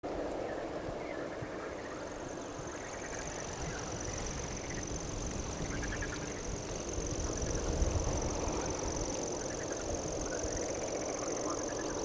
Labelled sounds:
Common Grasshopper Warbler (Locustella naevia)
- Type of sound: song
- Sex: male
- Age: adult
- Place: Novoe Arlanovo, Yalchiksky District, Chuvashia Republic, Russian Federation
- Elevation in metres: 130
- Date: 2023-06-17 23:00